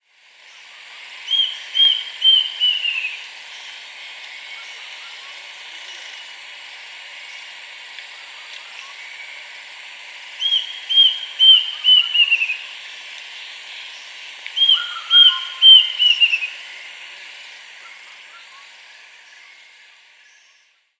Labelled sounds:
Plaintive Cuckoo (Cacomantis merulinus)
- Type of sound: song
- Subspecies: querulus
- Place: Wat Pa Doi Pha Kham, Wiang Kaen District, Chiang Rai, Thailand
- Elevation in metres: 460
- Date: 2023-04-27 18:44